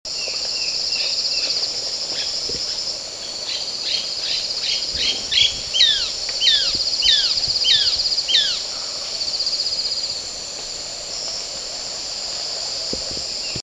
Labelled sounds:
Ochre-bellied Flycatcher (Mionectes oleagineus)
- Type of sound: song
- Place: Bosque Chagra I / Comunidad Guacamayo - Araracuara ; Solano, Caqueta, Colombia
- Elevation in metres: 130
- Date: 2022-02-15 07:00